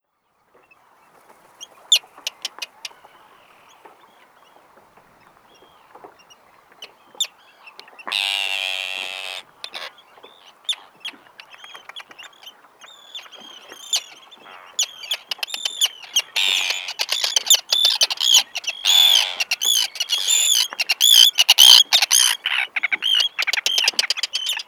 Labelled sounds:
Arctic Tern (Sterna paradisaea)
- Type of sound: alarm call, call
- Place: Rumpo, Vormsi Parish, Lääne maakond, Estonia
- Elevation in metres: 0
- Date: 2021-05-23 06:30
- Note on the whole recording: Large repertoire here. Hard kit, kjeaar, keer, dry staccato, dada-daa calls. Calls from a breeding colony (about 15 pairs). There was a more distant colony of Common Terns in the area as well, but these recorded birds were seen by binoculars and recorder was left in the edge of the colony while doing the survey on the islet. Same colony also on XC652191 and other recordings on the same area/time. HPF